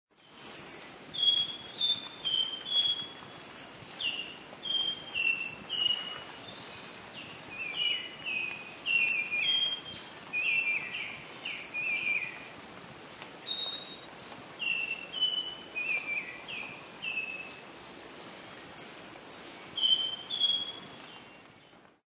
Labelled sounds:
Northern Nightingale-Wren (Microcerculus philomela)
- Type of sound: song
- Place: Nicaragua Selva Negra, Nicaragua
- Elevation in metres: 0